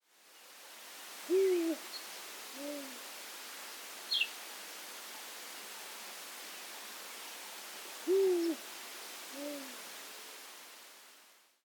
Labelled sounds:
Spotted Eagle-Owl (Bubo africanus)
- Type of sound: call
- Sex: female, male
- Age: adult
- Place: Ditsobotla Local Municipality (near Dupperspos), Ngaka Modiri Molema, North West, South Africa
- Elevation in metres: 1500
- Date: 2021-06-24 06:30
- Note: Calling in the dark from Thorn trees